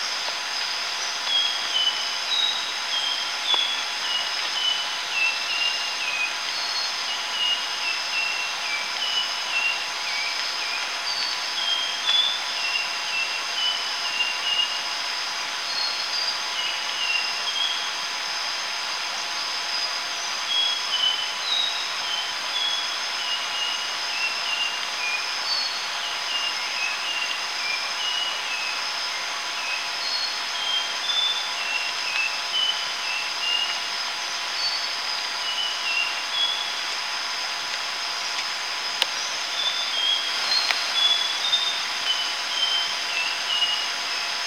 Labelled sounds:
Northern Nightingale-Wren (Microcerculus philomela)
- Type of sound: song